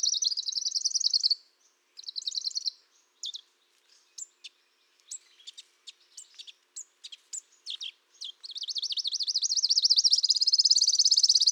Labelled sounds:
Emei Leaf Warbler (Phylloscopus emeiensis)